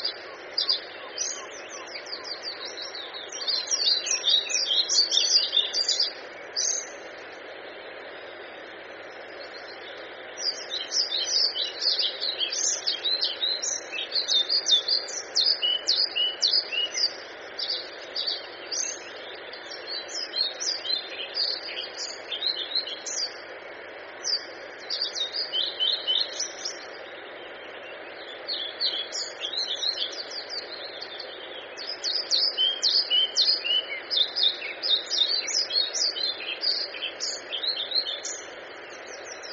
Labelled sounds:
European Pied Flycatcher (Ficedula hypoleuca)
- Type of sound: song